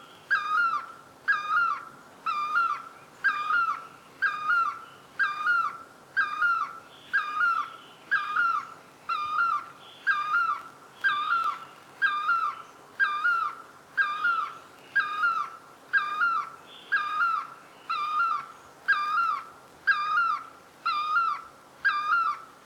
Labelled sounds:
Great Barbet (Psilopogon virens)
- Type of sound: song